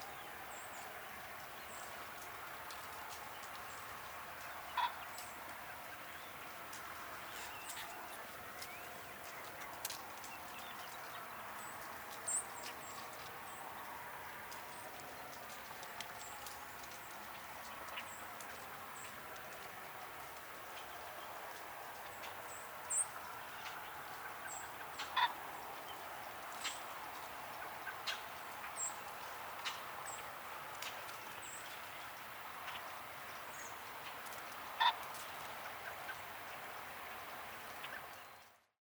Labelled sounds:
Common Pheasant (Phasianus colchicus)
- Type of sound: call